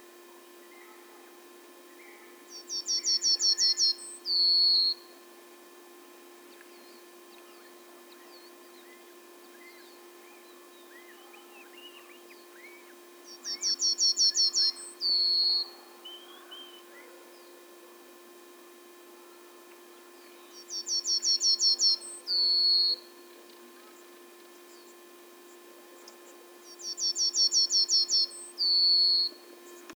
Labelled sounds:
Pine Bunting (Emberiza leucocephalos)
- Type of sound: song